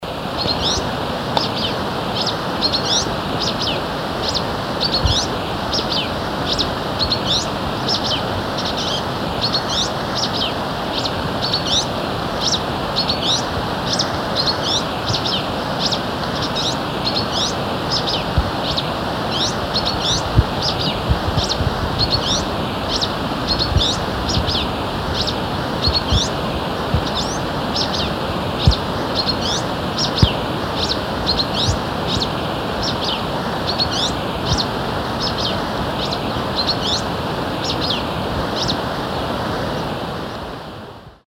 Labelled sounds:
Silver-beaked Tanager (Ramphocelus carbo)
- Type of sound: song
- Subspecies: carbo
- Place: Morona-Santiago: e-slope Cord. de Cutucú: Uuntsuants, Ecuador
- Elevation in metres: 560
- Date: 2002-02-02